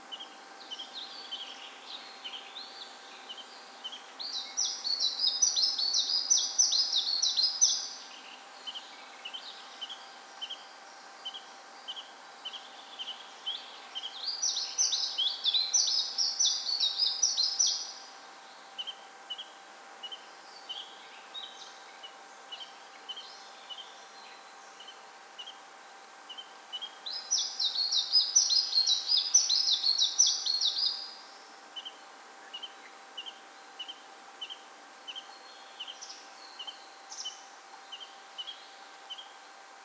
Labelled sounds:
Common Chiffchaff (Phylloscopus collybita)
- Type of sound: song